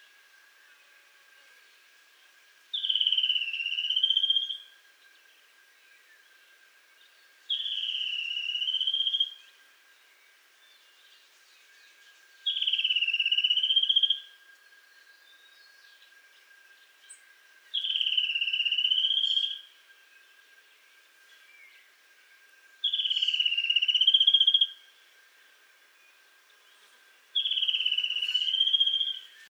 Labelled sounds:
Trilling Gnatwren (Ramphocaenus melanurus)
- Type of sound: song